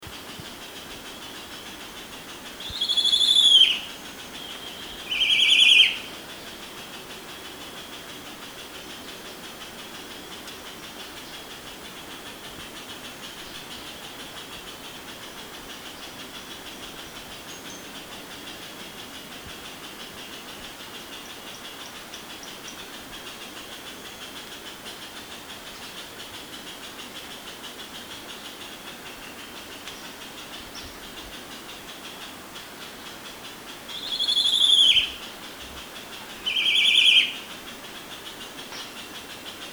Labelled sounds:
Spotted Woodcreeper (Xiphorhynchus erythropygius)
- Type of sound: song
- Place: Reserva Natural río Ñambí, Vereda el Barro, Altaquer, Barbacoas, Nariño., Colombia
- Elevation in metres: 1400
- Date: 2017-07-31 06:30